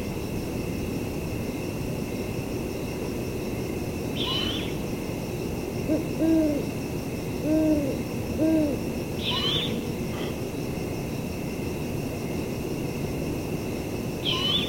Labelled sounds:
Great Horned Owl (Bubo virginianus)